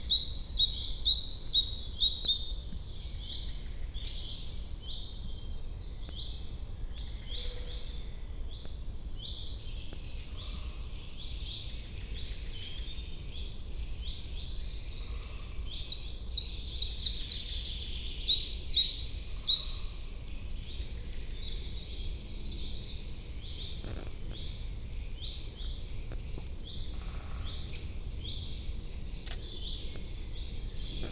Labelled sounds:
Red-breasted Flycatcher (Ficedula parva)
- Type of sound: song